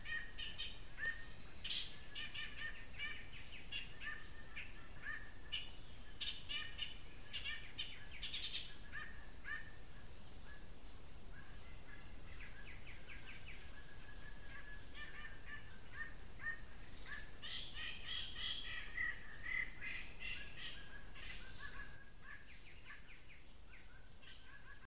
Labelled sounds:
Xavier's Greenbul (Phyllastrephus xavieri)
- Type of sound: call
- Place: Lompole, Bandundu, Mai-Ndombe, Congo (Democratic Republic)
- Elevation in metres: 360
- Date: 2023-01-02